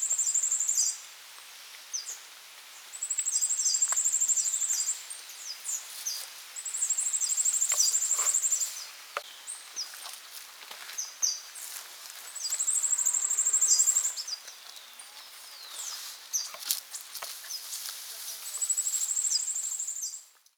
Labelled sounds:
Fawn-breasted Tanager (Pipraeidea melanonota)
- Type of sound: song